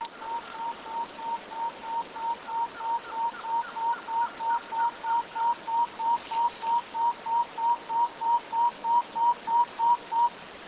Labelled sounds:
Spotted Bamboowren (Psilorhamphus guttatus)
- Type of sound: song
- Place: Bofete, Bofete, São Paulo, Brazil
- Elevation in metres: 700
- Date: 2006-08-13 07:00
- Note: Recorded at the bamboo-dominated understory of a tall "Cerradão" forest in the Fazenda Entrerios